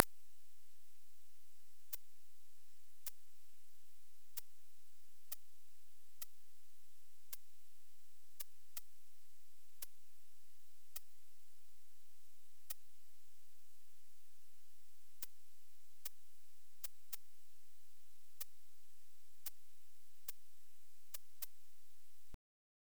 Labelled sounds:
Raymond's Bush-cricket (Yersinella raymondii)
- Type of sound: calling song
- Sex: male
- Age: adult
- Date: 2018-09-11 20:45
- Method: studio recording
- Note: original filename: Yersinellaraymondii2023_100 M00107.WAV, in Gazekäfig, dark